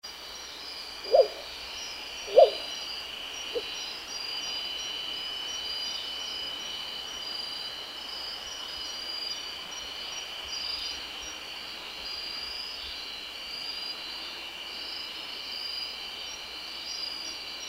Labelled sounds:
Mottled Owl (Strix virgata)
- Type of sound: call
- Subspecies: centralis
- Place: Finca Las Nubes, Guatemala
- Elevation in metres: 1200
- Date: 2013-03-06 00:30
- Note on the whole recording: Unseen bird in a bamboo thicket. Several recordings pasted together of this bird. I used this recording the next night as playback for the bird which responded and was seen